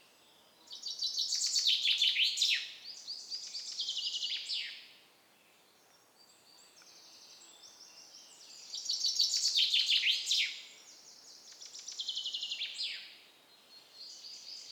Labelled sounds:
Common Chaffinch (Fringilla coelebs)
- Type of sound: song